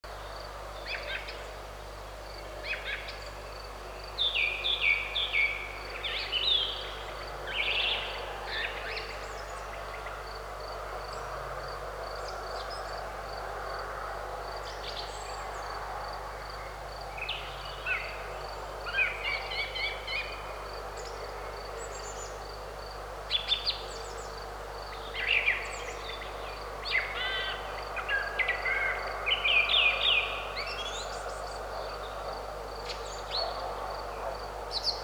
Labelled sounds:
Song Thrush (Turdus philomelos)
- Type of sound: song
- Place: Inowłódz, Dolina Pilicy, Poland
- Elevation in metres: 180
- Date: 2012-06-08 21:35